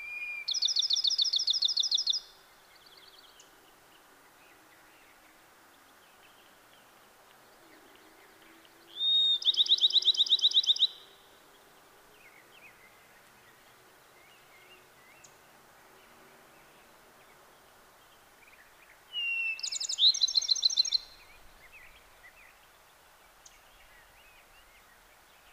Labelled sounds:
Bachman's Sparrow (Peucaea aestivalis)
- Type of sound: song